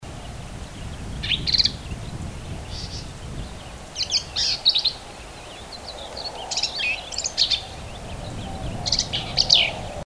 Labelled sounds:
Black-capped Vireo (Vireo atricapilla)
- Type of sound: song
- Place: Kerr Wildlife Management Area, Kerr County, Texas, United States
- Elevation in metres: 650
- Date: 2013-06-28 07:00